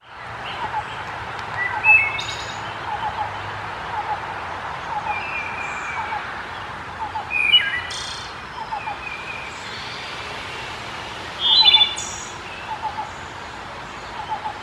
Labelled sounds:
Black-billed Cuckoo (Coccyzus erythropthalmus)
- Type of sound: song
- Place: Norristown Farm Park, Pennsylvania, United States
- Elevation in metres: 50
- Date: 2015-05-08 08:00